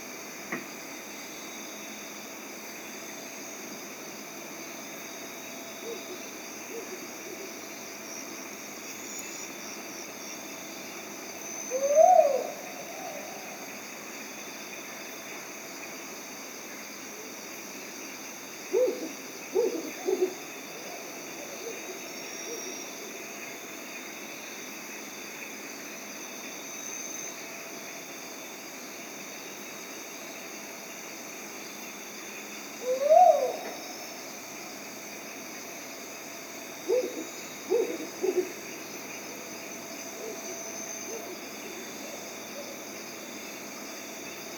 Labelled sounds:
African Wood Owl (Strix woodfordii)